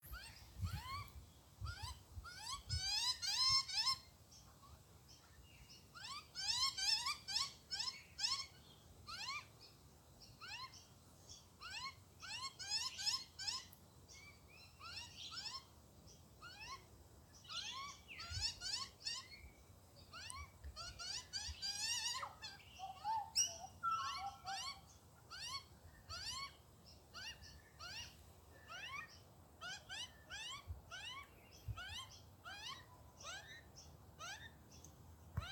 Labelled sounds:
Australian Magpie (Gymnorhina tibicen)
- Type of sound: begging call
- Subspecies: tibicen
- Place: Aspley, Brisbane City, Queensland, Australia
- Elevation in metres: 30
- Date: 2019-10-03 10:35
- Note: fully-fledged immature begging from feeding adult; recording modified to reduce background noise